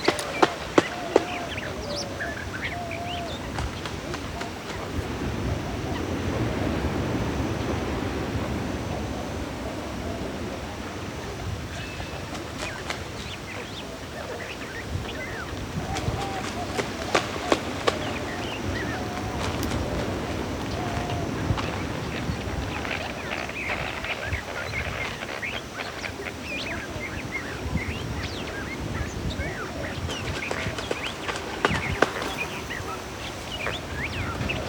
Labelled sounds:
Grey Thrasher (Toxostoma cinereum)
- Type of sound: song